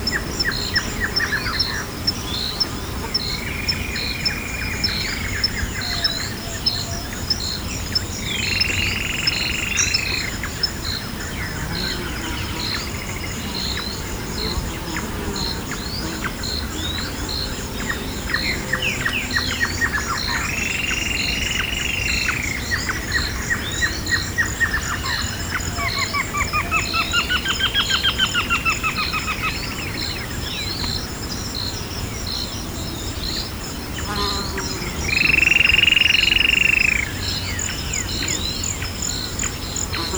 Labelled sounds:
Caatinga Antwren (Herpsilochmus sellowi)
- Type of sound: song